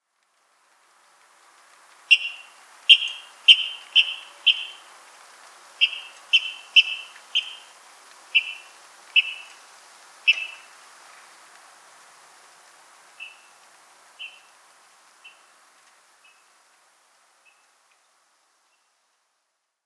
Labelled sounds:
Water Rail (Rallus aquaticus)
- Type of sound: nocturnal flight call
- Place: Ida Gerhard, Netherlands
- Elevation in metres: 10
- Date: 2020-04-30 01:50